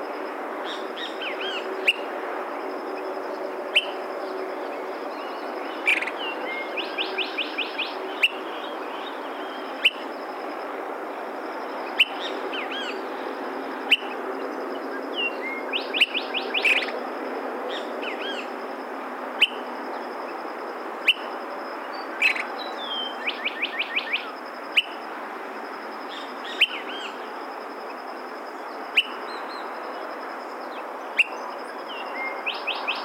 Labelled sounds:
Brown-crested Flycatcher (Myiarchus tyrannulus)